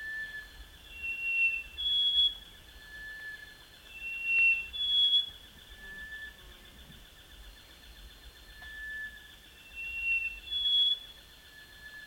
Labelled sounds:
Chestnut-breasted Wren (Cyphorhinus thoracicus)
- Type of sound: song